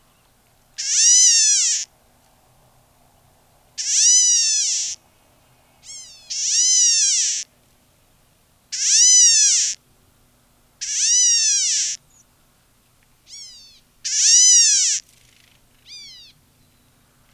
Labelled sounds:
California Gnatcatcher (Polioptila californica)
- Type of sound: call